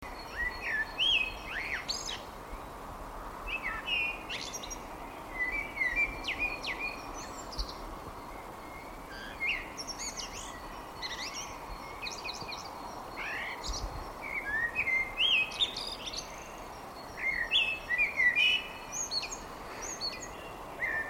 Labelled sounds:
Common Blackbird (Turdus merula)
- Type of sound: song
- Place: Laajakallio, Kirkkonummi, Uusimaa, Finland
- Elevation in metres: 30
- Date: 2015-04-03 06:30